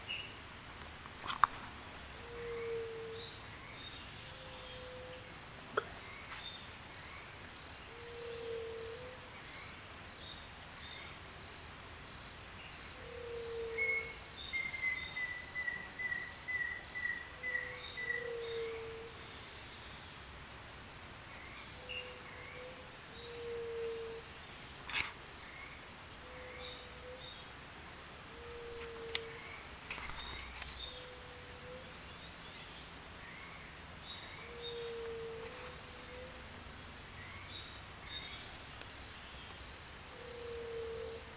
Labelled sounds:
Grey-chested Dove (Leptotila cassinii)
- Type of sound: call
- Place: Wilson Botanical Garden, Las Cruces, Puntaneras, Costa Rica
- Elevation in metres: 1000
- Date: 2018-03-05 14:30